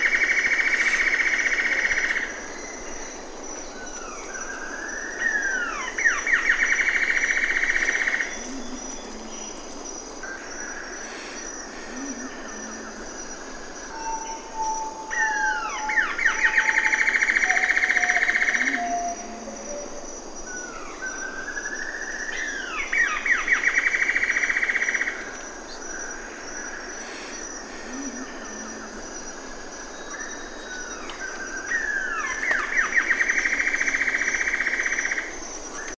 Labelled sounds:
Common Paradise Kingfisher (Tanysiptera galatea)
- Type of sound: song